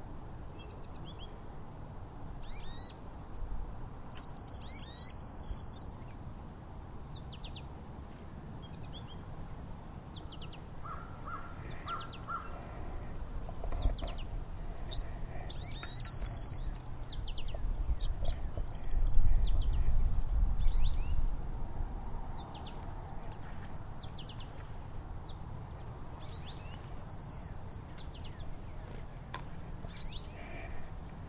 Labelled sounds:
Prairie Warbler (Setophaga discolor)
- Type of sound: song